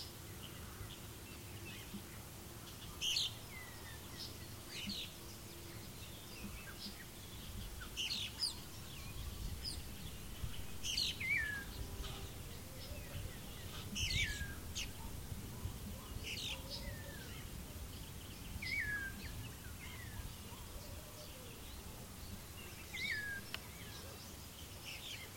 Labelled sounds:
Common Starling (Sturnus vulgaris)
- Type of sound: call